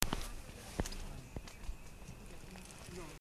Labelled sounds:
White-throated Tyrannulet (Mecocerculus leucophrys)
- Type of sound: call, flight call, call then flight call
- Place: RNA El Dorado, Sierra de Santa Marta, Magdalena, Colombia
- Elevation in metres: 2200